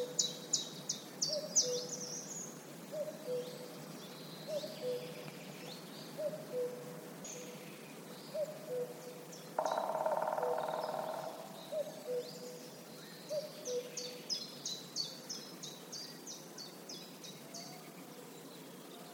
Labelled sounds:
Black Woodpecker (Dryocopus martius)